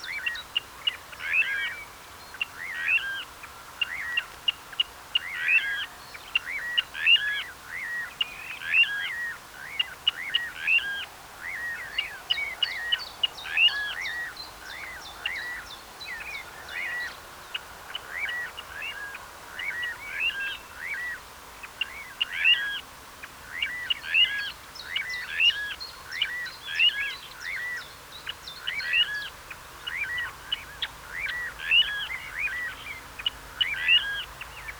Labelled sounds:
Little Ringed Plover (Charadrius dubius)
- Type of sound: call